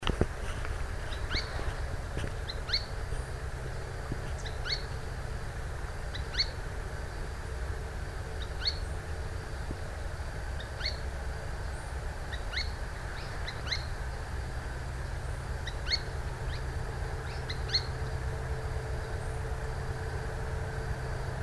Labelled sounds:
Azara's Spinetail (Synallaxis azarae)
- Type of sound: song
- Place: Vereda Tunjita, Miraflores, Boyacá, Colombia
- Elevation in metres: 2400
- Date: 2015-10-19 15:30